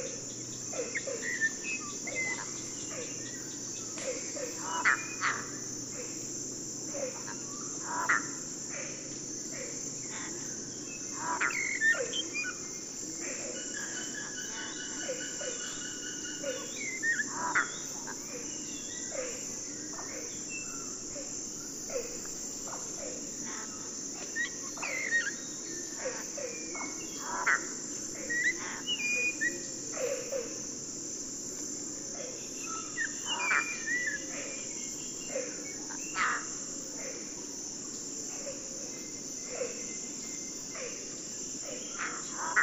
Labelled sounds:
Golden Myna (Mino anais)
- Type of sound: call